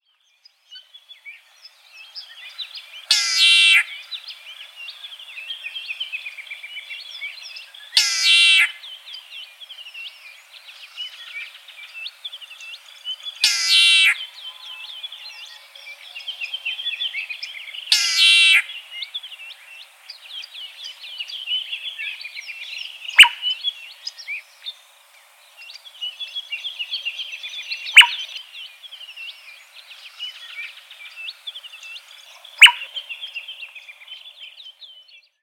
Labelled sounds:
Crimson-breasted Shrike (Laniarius atrococcineus)
- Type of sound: call
- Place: City of Matlosana, Southern DC, North West, South Africa
- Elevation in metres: 1400
- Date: 2020-11-03 07:30